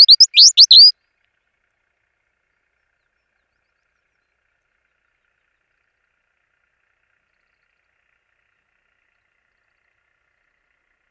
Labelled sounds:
Smith's Longspur (Calcarius pictus)
- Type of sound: song